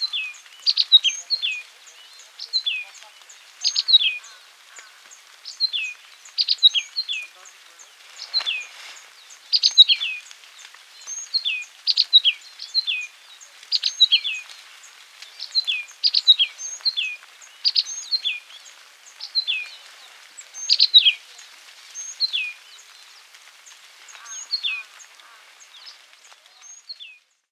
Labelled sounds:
Rufous-vented Tit (Periparus rubidiventris)
- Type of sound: song